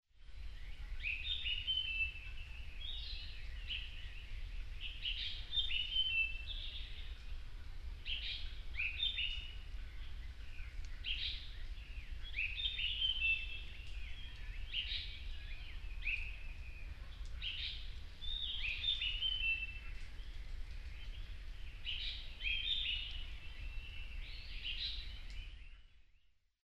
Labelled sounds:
Chestnut Bulbul (Hemixos castanonotus)
- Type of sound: song
- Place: Hangzhou Botanical Garden, Zhejiang, China
- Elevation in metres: 20
- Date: 2019-06-02 08:58
- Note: Identified by Marc Anderson in the mystery forum. Song from subcanopy of broadleaf forest, adjacent to some bamboo